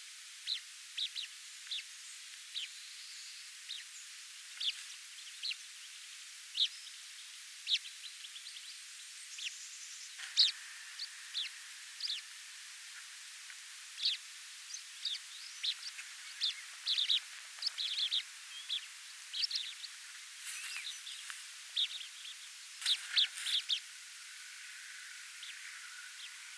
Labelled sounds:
Richard's Pipit (Anthus richardi)